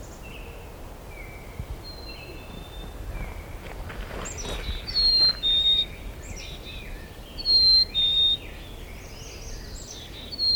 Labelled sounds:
Black-capped Chickadee (Poecile atricapillus)